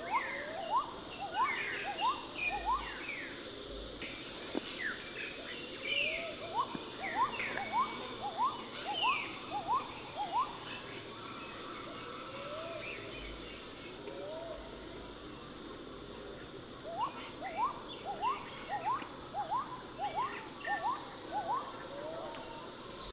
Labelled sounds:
Amboyna Cuckoo-Dove (Macropygia amboinensis)
- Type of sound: song